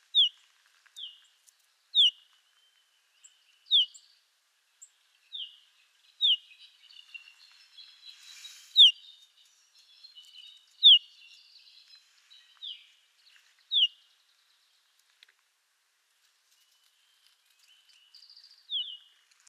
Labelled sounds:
Olive Warbler (Peucedramus taeniatus)